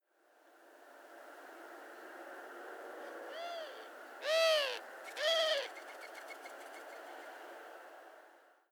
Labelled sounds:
Eurasian Collared Dove (Streptopelia decaocto)
- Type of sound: flight call
- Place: Tychy Hetmańska (near Tychy), Tychy, śląskie, Poland
- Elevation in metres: 260
- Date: 2020-08-29 06:16